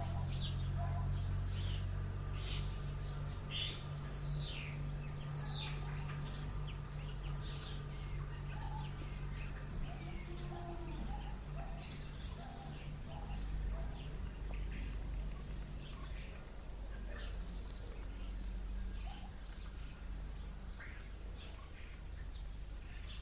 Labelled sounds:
Spotless Starling (Sturnus unicolor)